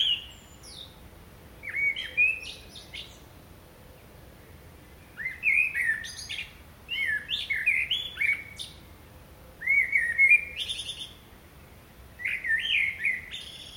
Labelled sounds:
Common Blackbird (Turdus merula)
- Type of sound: song